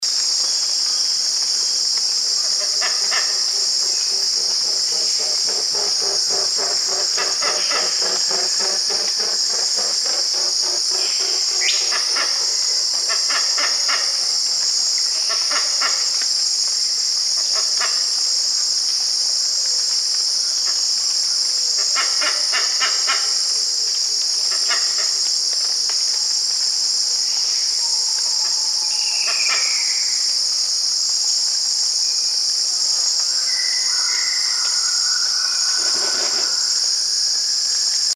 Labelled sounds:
Blyth's Hornbill (Rhyticeros plicatus)
- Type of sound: call
- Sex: male
- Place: Saporkren, Waigeo Selatan, Kabupaten Raja Ampat, Papua Barat, Indonesia
- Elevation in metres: 200
- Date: 2016-09-29 08:00
- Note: Male calling and female flew over